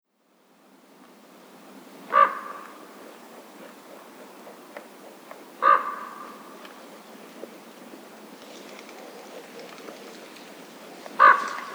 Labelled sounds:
Northern Raven (Corvus corax)
- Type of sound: flight call
- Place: Naturpark Stromberg-Heuchelberg, Baden-Württemberg, Germany
- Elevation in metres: 360
- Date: 2014-12-07
- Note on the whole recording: Single Raven in flight over mixed forest. Afternoon